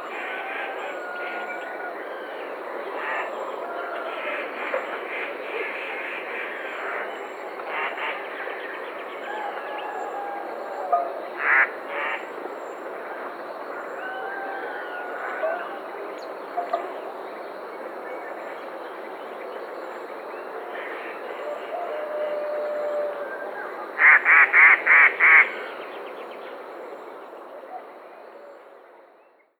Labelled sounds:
Grey Treepie (Dendrocitta formosae)
- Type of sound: call